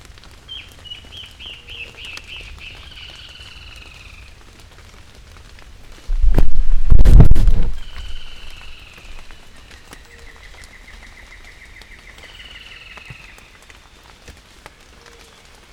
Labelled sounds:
Chestnut-crowned Foliage-gleaner (Automolus rufipileatus)
- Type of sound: song